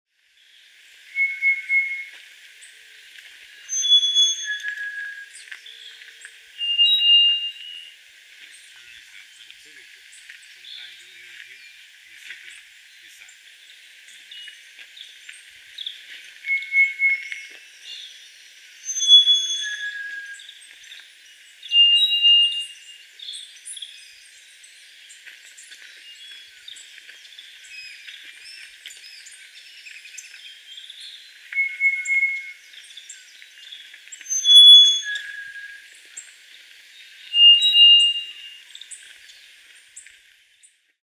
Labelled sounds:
Black-faced Solitaire (Myadestes melanops)
- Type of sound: song
- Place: Parque Nacional Volcan Baru, Boquete, Chiriqui, Panama
- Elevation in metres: 3400
- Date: 2014-03-03 07:30